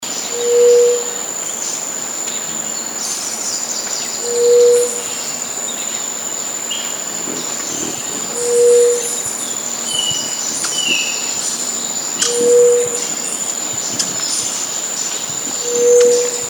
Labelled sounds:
Pallid Dove (Leptotila pallida)
- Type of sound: song
- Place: Rio Palenque, Patricia Pilar, Pichincha, Ecuador
- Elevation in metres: 250
- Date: 2001-07-13 11:00